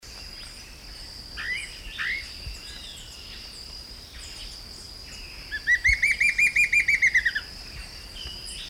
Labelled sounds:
Spot-breasted Antvireo (Dysithamnus stictothorax)
- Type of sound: call, song
- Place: Ubatuba, SP. Folha Seca, Brazil
- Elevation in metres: 10
- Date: 1995-12-02 07:00